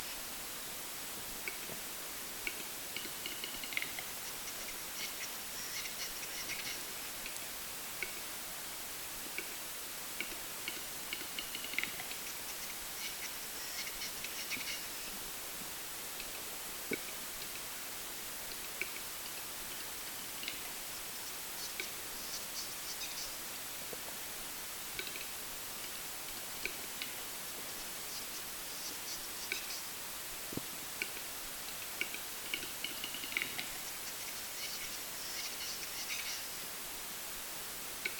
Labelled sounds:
Western Capercaillie (Tetrao urogallus)
- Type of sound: lekking
- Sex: male
- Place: Köping Municipality, Västmanlands län, Sweden
- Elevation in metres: 130
- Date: 2019-04-25 04:00
- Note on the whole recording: Recorded with my ZOOM H5 Handy recorder. High pass filter applied in Audacity Spending the night in a tent on the lekking area and this male started at 03:50 and it seems like he gave up at 04:30. I could never here any female. I spotted one male in a tee about 20 meters from the tent in the morning. When I left I spotted a female next to the road that flew away